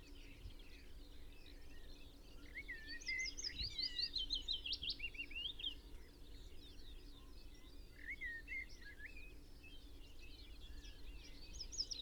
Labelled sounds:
Lesser Whitethroat (Curruca curruca)
- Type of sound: song